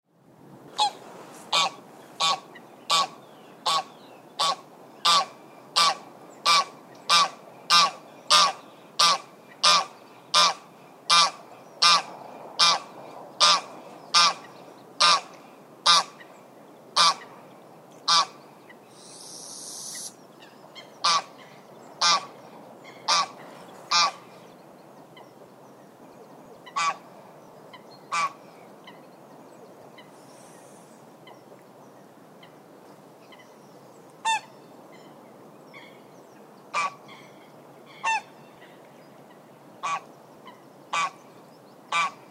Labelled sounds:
Greylag Goose (Anser anser)
- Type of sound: call
- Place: p11a, Meijendel, Wassenaar, ZH, Netherlands
- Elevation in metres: 4
- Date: 2012-03-15 07:35
- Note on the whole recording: Calls and hissing near nest. When I later returned she stayed silently on the nest in a reed bed. Recording distance ca 15 m. [52.124, 4.312]